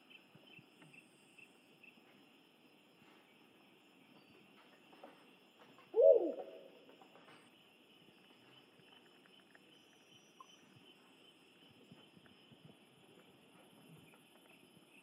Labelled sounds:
Black-banded Owl (Strix huhula)